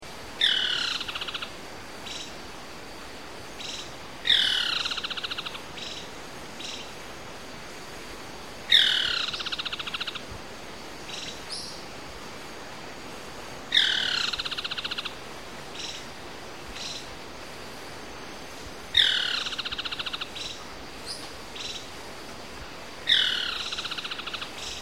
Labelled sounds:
Collared Trogon (Trogon collaris)
- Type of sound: alarm call
- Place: Río Macuñucú, Amboró NP, Santa Cruz, Bolivia
- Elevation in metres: 400
- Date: 1992-08-15